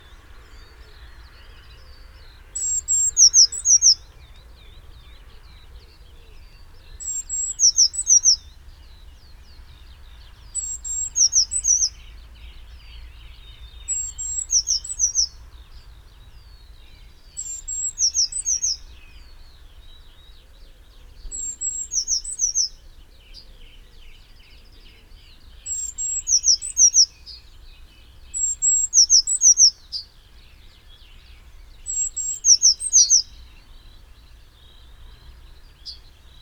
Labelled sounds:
Eurasian Blue Tit (Cyanistes caeruleus)
- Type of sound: call
- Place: Ryedale District (near Helperthorpe), North Yorkshire, England, United Kingdom
- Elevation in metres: 80
- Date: 2014-04-24 07:10